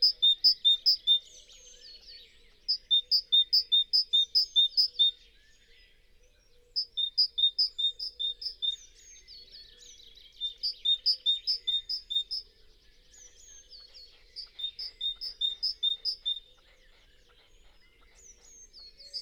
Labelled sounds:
Great Tit (Parus major)
- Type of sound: song